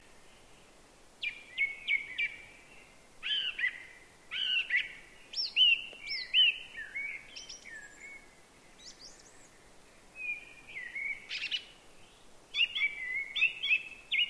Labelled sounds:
Song Thrush (Turdus philomelos)
- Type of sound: song
- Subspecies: philomelos
- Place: Valleraugue, Gard, Occitanie, France
- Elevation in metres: 1300
- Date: 2019-03-21 18:30